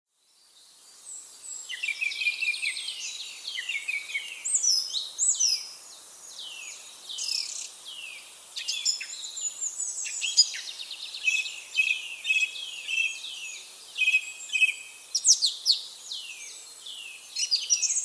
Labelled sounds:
Song Thrush (Turdus philomelos)
- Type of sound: song
- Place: Heiligenberg (Heidelberg), Karlsruhe, Baden-Württemberg, Germany
- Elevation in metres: 440
- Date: 2021-03-30 08:12